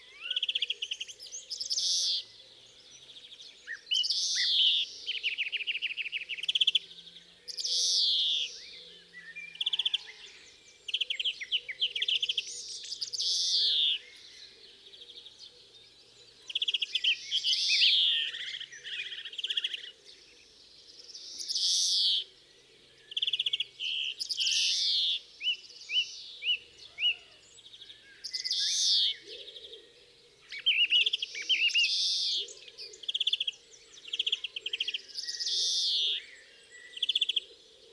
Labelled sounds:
European Greenfinch (Chloris chloris)